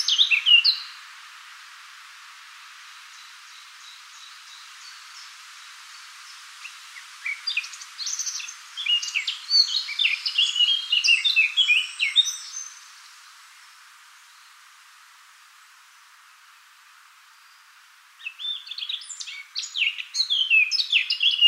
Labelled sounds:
Eurasian Blackcap (Sylvia atricapilla)
- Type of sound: song